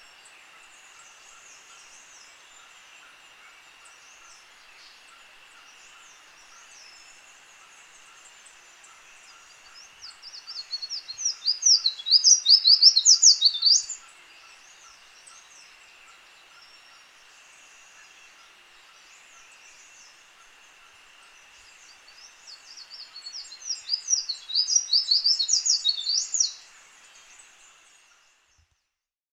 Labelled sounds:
Golden-fronted Whitestart (Myioborus ornatus)
- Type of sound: song